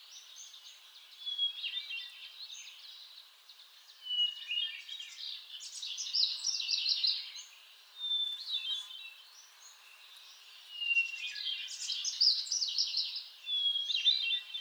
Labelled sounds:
Hermit Thrush (Catharus guttatus)